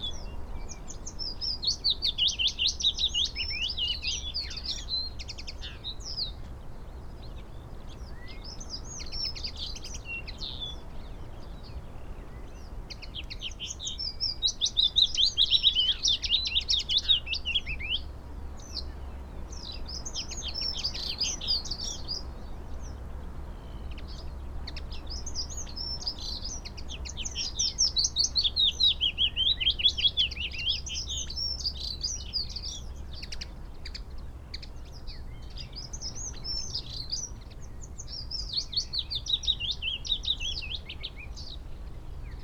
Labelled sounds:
Willow Warbler (Phylloscopus trochilus)
- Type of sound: song